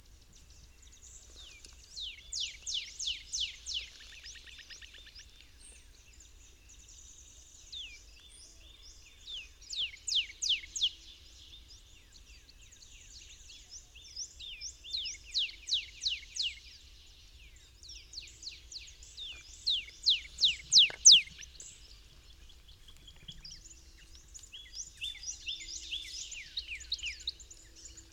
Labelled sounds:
Northern Cardinal (Cardinalis cardinalis)
- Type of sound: song
- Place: Ahome, Sinaloa, Mexico
- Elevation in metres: 50
- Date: 2020-03-14 08:00